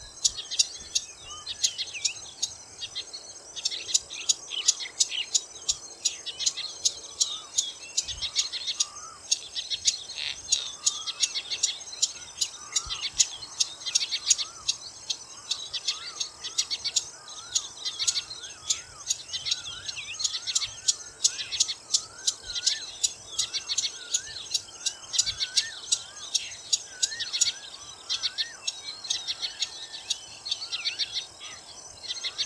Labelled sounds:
Lanceolated Warbler (Locustella lanceolata)
- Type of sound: call
- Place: Lam Toiting (near Bangkok), Nong Chok, Bangkok, Thailand
- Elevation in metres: 0
- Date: 2023-12-29 07:28